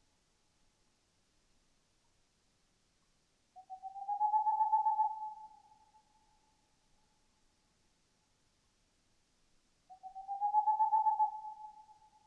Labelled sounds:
Boreal Owl (Aegolius funereus)
- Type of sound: song